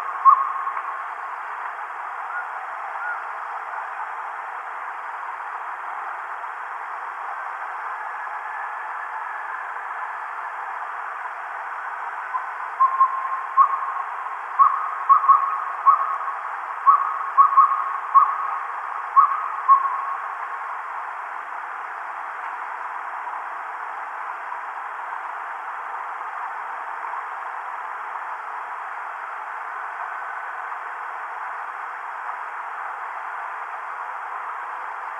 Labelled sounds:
Collared Owlet (Taenioptynx brodiei)
- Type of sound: song